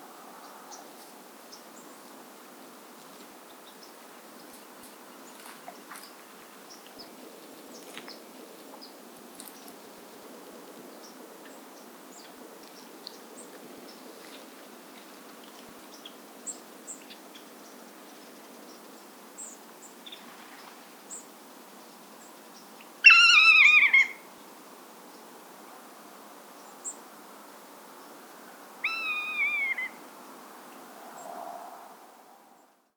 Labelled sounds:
Rough-legged Buzzard (Buteo lagopus)